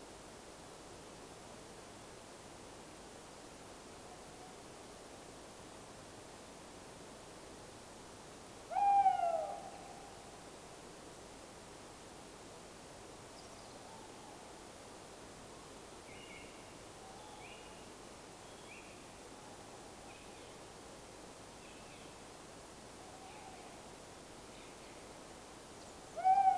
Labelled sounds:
Tawny Owl (Strix aluco)
- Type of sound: song